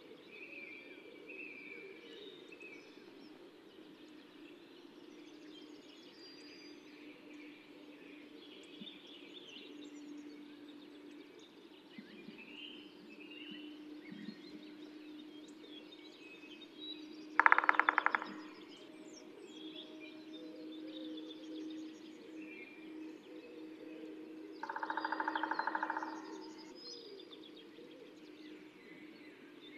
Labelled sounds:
Eurasian Three-toed Woodpecker (Picoides tridactylus)
- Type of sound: drumming
- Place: Knyszyn Forest (near Kopna Góra), Podlaskie, Poland
- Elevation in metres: 160
- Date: 2018-04-05 06:00